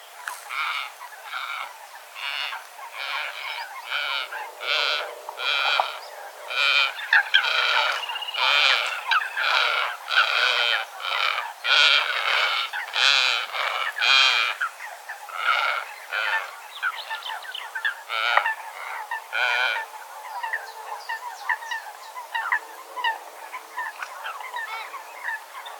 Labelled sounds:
Glossy Ibis (Plegadis falcinellus)
- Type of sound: flight call
- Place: Vauvert, Gard, Occitanie, France
- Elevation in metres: 0
- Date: 2017-03-05 07:00
- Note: Flying towards the microphone